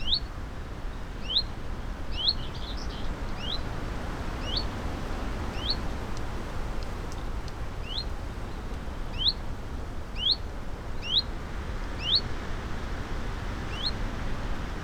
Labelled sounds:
Common Chiffchaff (Phylloscopus collybita)